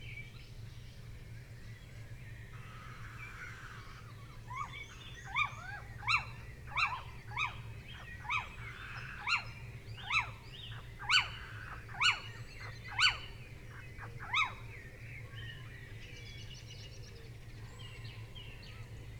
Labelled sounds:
Little Owl (Athene noctua)
- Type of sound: call
- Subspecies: vidalii
- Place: Ryedale District, (near Helperthorpe), North Yorkshire, England, United Kingdom
- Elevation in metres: 70
- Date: 2019-04-19 05:17